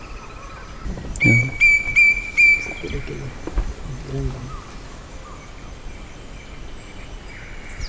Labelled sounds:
Ringed Woodpecker (Celeus torquatus)
- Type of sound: song
- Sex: male
- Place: Anavilhanas Archipelago, Amazonas, Brazil
- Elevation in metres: 10
- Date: 2016-05-14 07:30